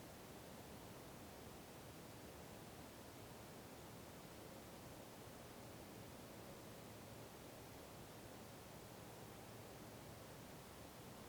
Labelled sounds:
Tawny Owl (Strix aluco)
- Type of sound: song